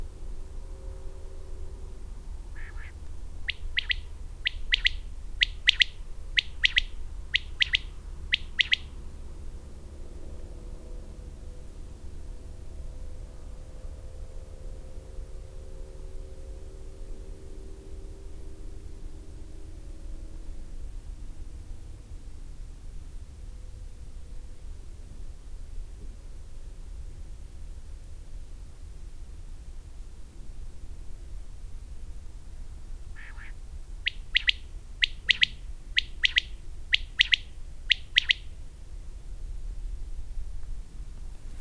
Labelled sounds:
Common Quail (Coturnix coturnix)
- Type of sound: song
- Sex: male
- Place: Ryedale District (near Helperthorpe), North Yorkshire, England, United Kingdom
- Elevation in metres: 80
- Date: 2011-06-03 22:26
- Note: Quail song ... not filtered ... parabolic ... traffic noise